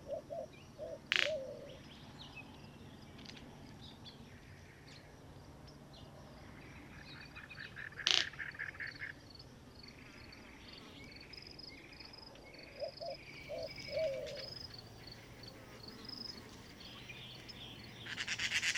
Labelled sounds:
Greater Roadrunner (Geococcyx californianus)
- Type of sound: bill rattle